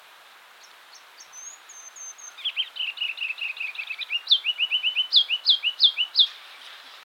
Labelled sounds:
Ruby-crowned Kinglet (Corthylio calendula)
- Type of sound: song
- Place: Lions Park, Cheyenne, Wyoming, United States
- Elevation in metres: 1900
- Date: 2017-05-13 13:34
- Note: This is the same individual as in XC369882